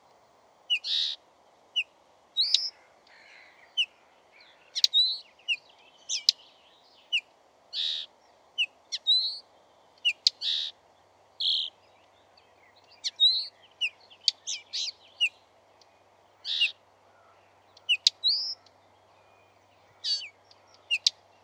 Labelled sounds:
Common Linnet (Linaria cannabina)
- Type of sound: song
- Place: Ekmans, Umeå, Västerbottens län, Sweden
- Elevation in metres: 10
- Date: 2019-06-25 10:00